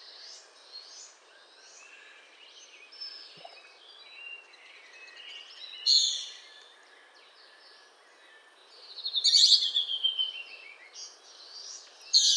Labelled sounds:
Canyon Wren (Catherpes mexicanus)